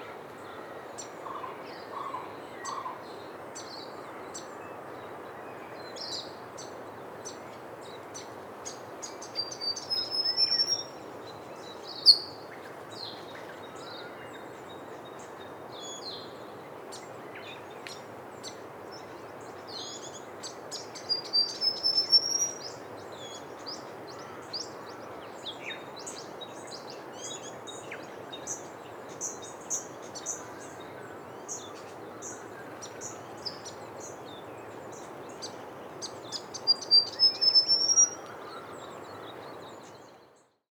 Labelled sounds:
Grey Fantail (Rhipidura albiscapa)